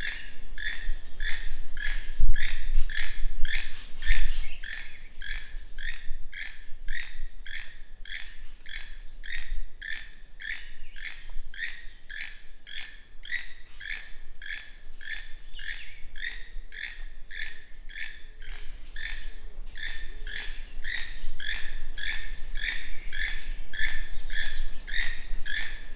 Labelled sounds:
Keel-billed Toucan (Ramphastos sulfuratus)
- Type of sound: song